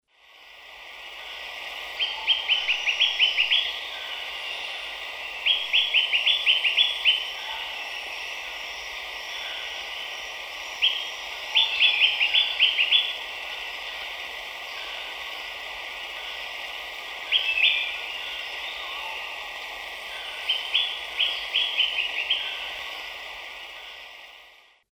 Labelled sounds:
Sooty-headed Tyrannulet (Phyllomyias griseiceps)
- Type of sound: call, song
- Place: Esmeraldas: Gualpi de Ónzole, Río Ónzole, Ecuador
- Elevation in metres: 40